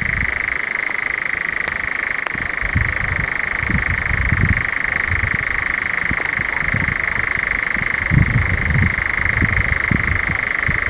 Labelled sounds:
European Nightjar (Caprimulgus europaeus)